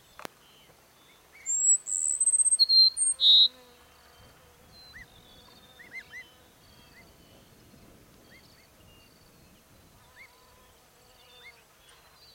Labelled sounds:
Cassin's Sparrow (Peucaea cassinii)